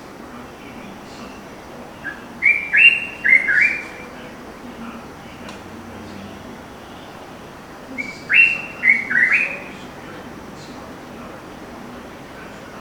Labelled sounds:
Dark-capped Bulbul (Pycnonotus tricolor)
- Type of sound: song